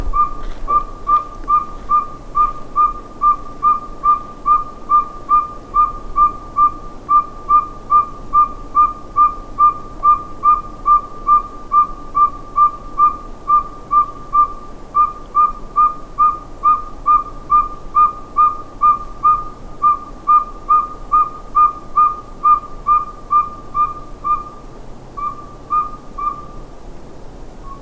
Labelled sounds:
Northern Saw-whet Owl (Aegolius acadicus)
- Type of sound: song
- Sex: male
- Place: Town of Frank, Crowsnest Pass, Allberta, Canada
- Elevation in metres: 1300
- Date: 2017-04-10 10:20
- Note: Some wind. This is not the exact location of the bird